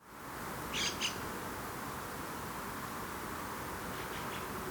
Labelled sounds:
Ring Ouzel (Turdus torquatus)
- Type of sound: flight call
- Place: Amersfoort, Amersfoort, Utrecht, Netherlands
- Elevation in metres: 30
- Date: 2019-10-14 22:35
- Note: during night recording in the garden